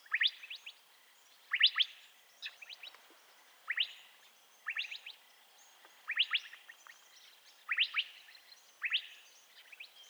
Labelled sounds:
Curve-billed Thrasher (Toxostoma curvirostre)
- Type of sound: call